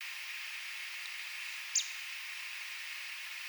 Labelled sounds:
Eurasian Woodcock (Scolopax rusticola)
- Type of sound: nocturnal flight call
- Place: Bremerhaven, Bremen, Germany
- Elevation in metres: 10
- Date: 2022-10-04 03:30
- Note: Migrating Woodcock? Aberrant Song thrush?